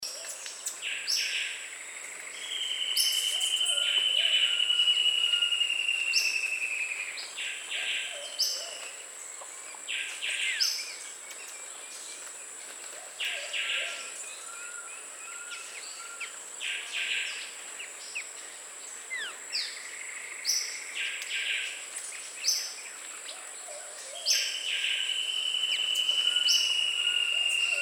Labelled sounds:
White-browed Antbird (Myrmoborus leucophrys)
- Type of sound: song
- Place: Rio Javarí. Lago Santo Antonio, Peru
- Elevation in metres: 70
- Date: 2003-09-20 10:00
- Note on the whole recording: várzea forest - in mixed flock